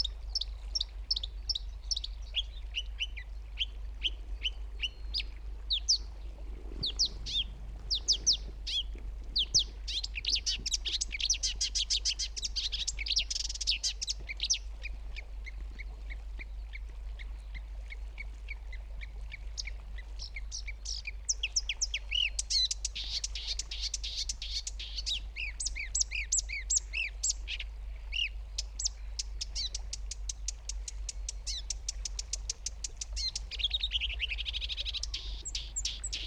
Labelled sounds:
Marsh Warbler (Acrocephalus palustris)
- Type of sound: song
- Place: Össby, Öland, Sweden
- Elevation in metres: 0
- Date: 2018-06-13 05:52